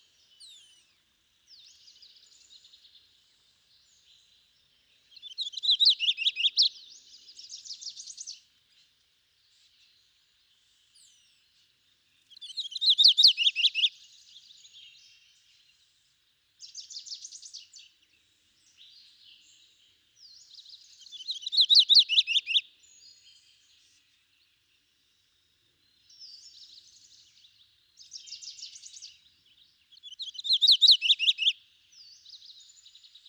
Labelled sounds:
Painted Whitestart (Myioborus pictus)
- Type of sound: song